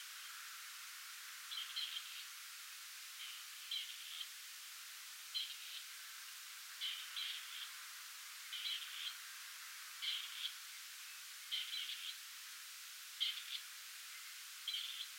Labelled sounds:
Grey Partridge (Perdix perdix)